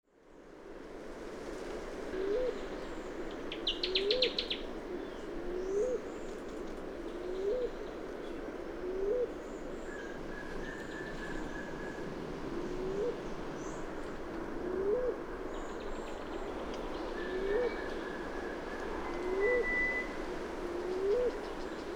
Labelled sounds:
Malagasy Turtle Dove (Nesoenas picturatus)
- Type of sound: song
- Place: Zombitse NP, Toliara Prov., Madagascar
- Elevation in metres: 800
- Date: 2015-11-04 08:22